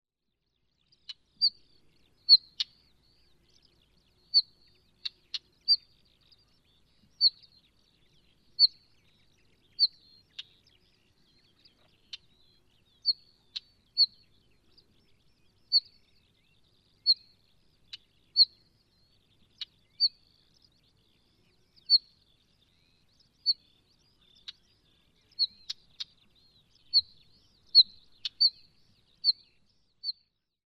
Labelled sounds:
Northern Wheatear (Oenanthe oenanthe)
- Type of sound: call
- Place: Liski, Warmińsko-Mazurskie Voivodeship, Poland
- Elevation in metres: 150
- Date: 2016-06-15 19:30
- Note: habitat: gravel pit